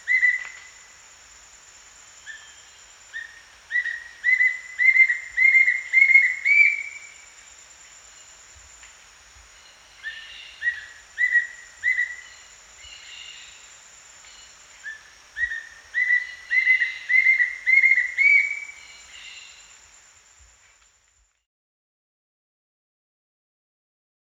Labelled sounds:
Bright-rumped Attila (Attila spadiceus)
- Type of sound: song